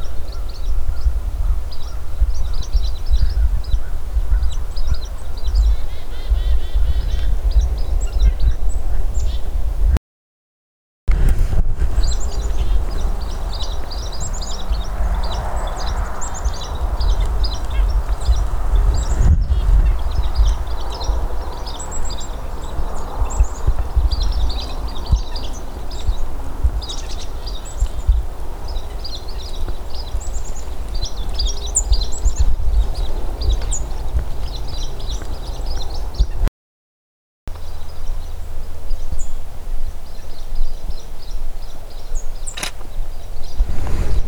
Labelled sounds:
American Tree Sparrow (Spizelloides arborea)